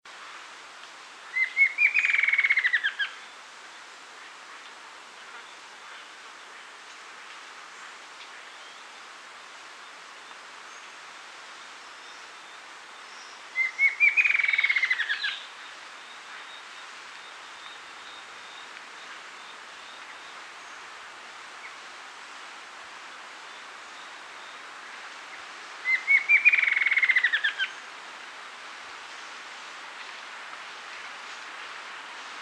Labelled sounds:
Rufous-margined Antwren (Herpsilochmus rufimarginatus)
- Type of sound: song
- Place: Guaibim, Valença, Bahia, Brazil
- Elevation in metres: 20
- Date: 2006-10-01 10:20
- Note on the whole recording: DCB 549-13B